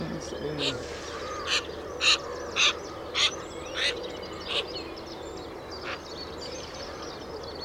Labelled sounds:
Eurasian Teal (Anas crecca)
- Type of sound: flight call
- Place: Ballinrea South, County Cork, Ireland
- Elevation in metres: 0
- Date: 2022-03-27 08:00